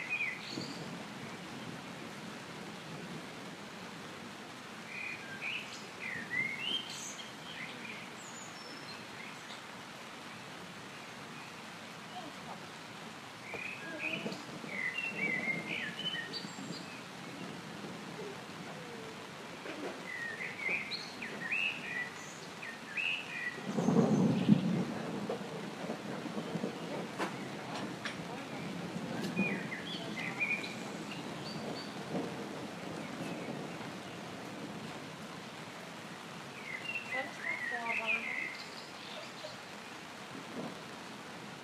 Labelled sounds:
Common Blackbird (Turdus merula)
- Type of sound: song